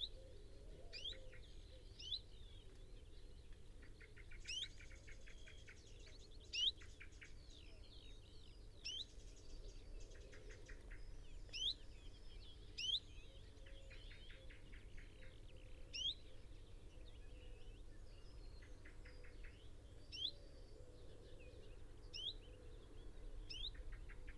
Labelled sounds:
Common Chiffchaff (Phylloscopus collybita)
- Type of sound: call